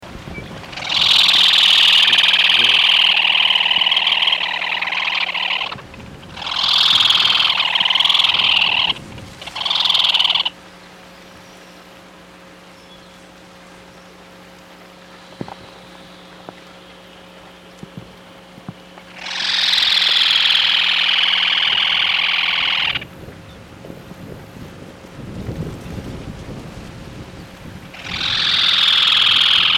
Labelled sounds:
White-throated Crake (Laterallus albigularis)
- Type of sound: song
- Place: Los Chiles, Provincia de Alajuela, Costa Rica
- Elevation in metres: 50
- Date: 2019-07-18 07:00